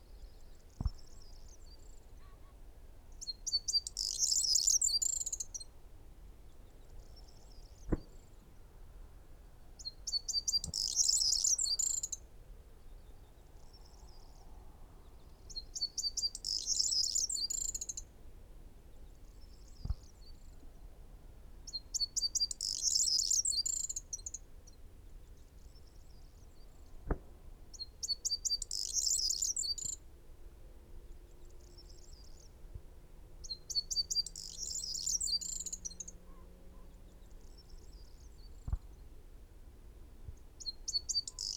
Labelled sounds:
Corn Bunting (Emberiza calandra)
- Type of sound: song